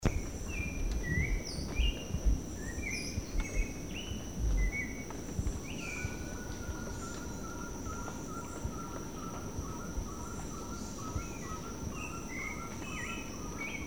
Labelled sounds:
Pale-vented Thrush (Turdus obsoletus)
- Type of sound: song
- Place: 2.7km E Alto Tambo, Esmeraldas, Ecuador
- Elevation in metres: 890
- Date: 1997-07-30 07:20
- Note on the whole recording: Natural song of glimpsed bird (dull brown). Way downslope, but about 30m up in canopy